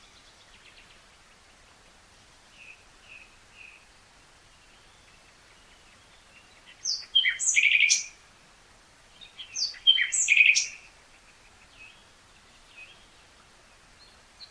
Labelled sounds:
Common Nightingale (Luscinia megarhynchos)
- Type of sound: song